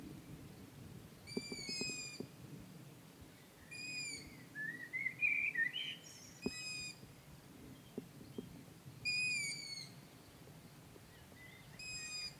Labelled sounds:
Long-eared Owl (Asio otus)
- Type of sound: begging call
- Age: juvenile
- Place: Arrondissement de Cholet (near Beaupréau-en-Mauges), Maine-et-Loire, Pays de la Loire, France
- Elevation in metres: 100
- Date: 2022-06-07 22:02